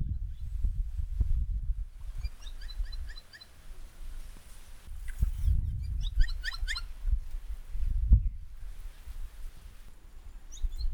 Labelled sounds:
Carib Grackle (Quiscalus lugubris)